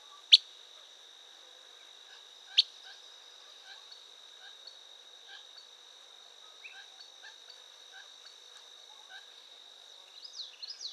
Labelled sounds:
Western Kingbird (Tyrannus verticalis)
- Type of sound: call